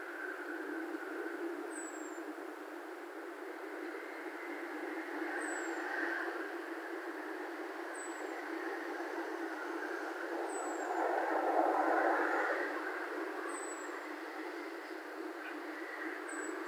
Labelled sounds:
Common Blackbird (Turdus merula)